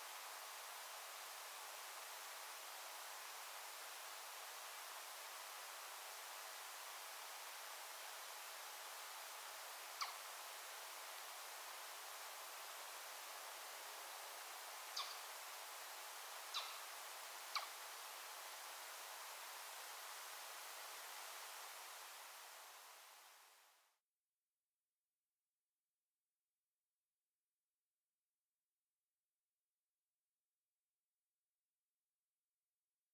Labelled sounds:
Boreal Owl (Aegolius funereus)